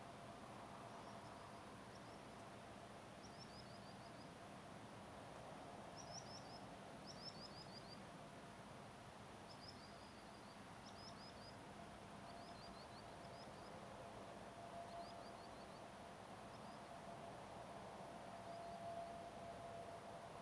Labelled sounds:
Common Sandpiper (Actitis hypoleucos)
- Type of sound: nocturnal flight call
- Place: Écretteville-lès-Baons, Seine-Maritime, Normandie, France
- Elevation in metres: 130
- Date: 2020-05-06 05:00